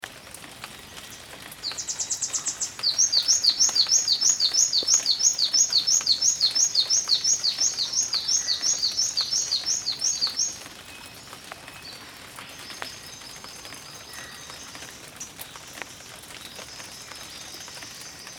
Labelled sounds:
White-browed Scrubwren (Sericornis frontalis)
- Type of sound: song
- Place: Upper Horseshoe Creek, Kyogle Council, New South Wales, Australia
- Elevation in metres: 1100
- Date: 2020-08-31 06:30
- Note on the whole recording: ID not certain, please confirm or correct if I have misidentified